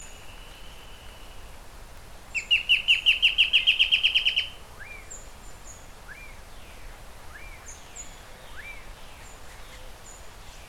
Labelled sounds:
Dusky Antbird (Cercomacroides tyrannina)
- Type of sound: song
- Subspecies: crepera
- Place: Campamento Río Lacandon, Chiapas, Mexico
- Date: 2003-04-08 17:30
- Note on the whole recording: ID certainty 100%. (Archiv. tape 162 side B track 20 seq. A)